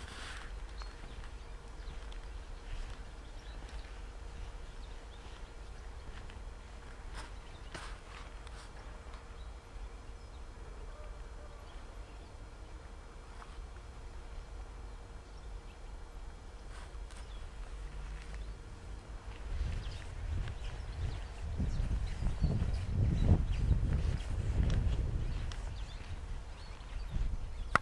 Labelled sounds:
European Goldfinch (Carduelis carduelis)